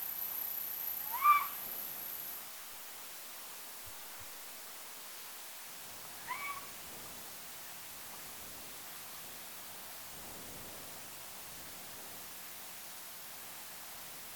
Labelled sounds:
Boreal Owl (Aegolius funereus)
- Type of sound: call